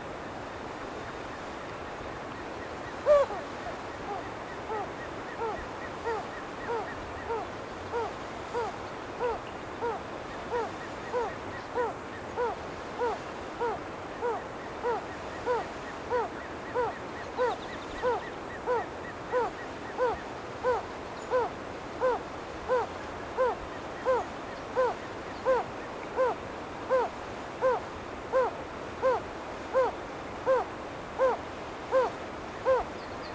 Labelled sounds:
Jocotoco Antpitta (Grallaria ridgelyi)